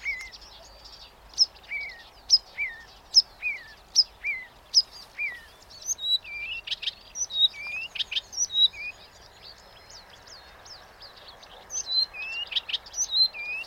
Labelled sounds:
Blyth's Reed Warbler (Acrocephalus dumetorum)
- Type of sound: song